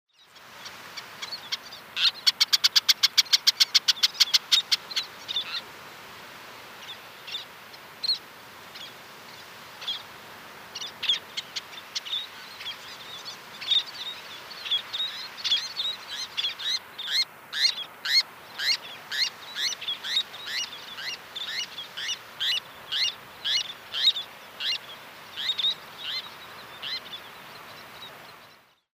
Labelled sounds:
Least Tern (Sternula antillarum)
- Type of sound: alarm call, flight call
- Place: Cape Lookout, Carteret County, North Carolina, United States
- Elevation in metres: 0
- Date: 2015-07-07 10:37
- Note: -a couple over my head, more Least Terns calling further away -Least Terns were resting near beach and some would react to my presence